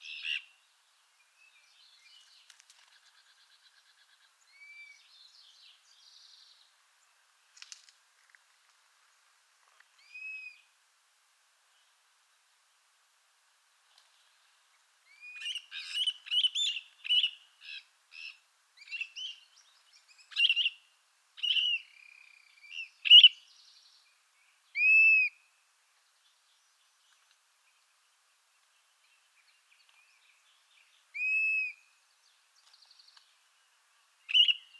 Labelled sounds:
Dusky-capped Flycatcher (Myiarchus tuberculifer)
- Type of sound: call